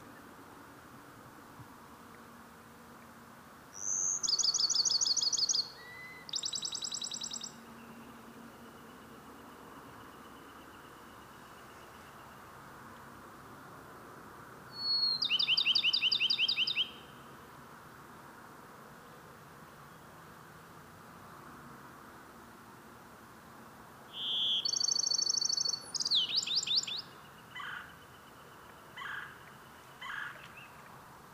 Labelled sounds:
Bachman's Sparrow (Peucaea aestivalis)
- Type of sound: song